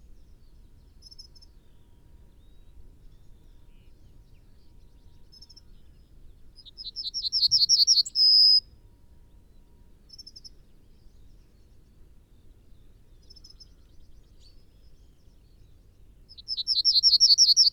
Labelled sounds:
Yellowhammer (Emberiza citrinella)
- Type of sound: song